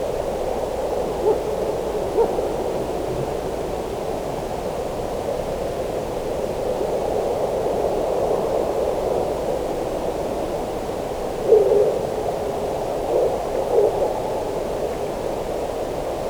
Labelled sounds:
Ural Owl (Strix uralensis)
- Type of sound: alarm call, song
- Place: Östervålaområdet, Uppland, Sweden
- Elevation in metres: 60
- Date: 2021-03-16 04:55